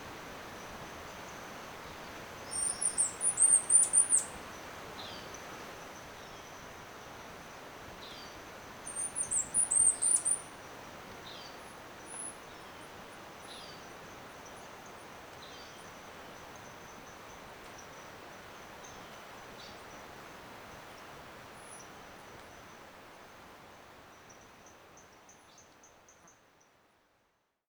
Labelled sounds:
Chestnut-capped Brushfinch (Arremon brunneinucha)
- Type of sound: song